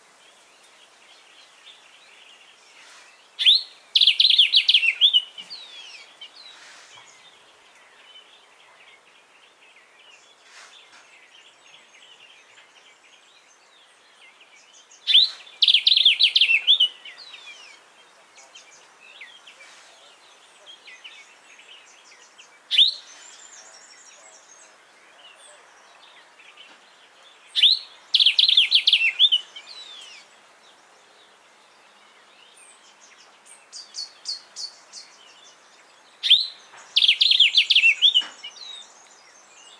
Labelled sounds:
Sombre Greenbul (Andropadus importunus)
- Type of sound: song
- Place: Harold Porter Botanical Gardens, Betty's Bay, South Africa
- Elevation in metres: 30
- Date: 2018-07-30 11:27
- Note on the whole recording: A Sombre Greenbul gives the full song ("Willie! Come and have a fight! Scaaaaaared...") in the shade of the botanic garden. An excerpt from this audio can be seen/heard at XC429388